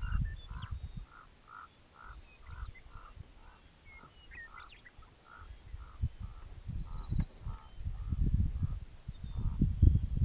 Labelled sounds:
Cassin's Sparrow (Peucaea cassinii)
- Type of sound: song